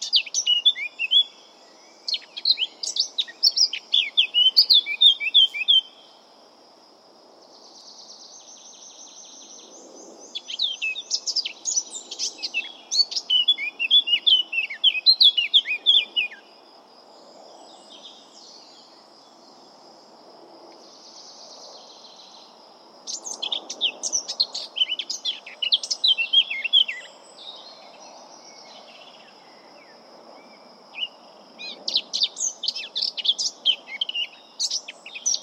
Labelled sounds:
Eurasian Blackcap (Sylvia atricapilla)
- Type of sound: song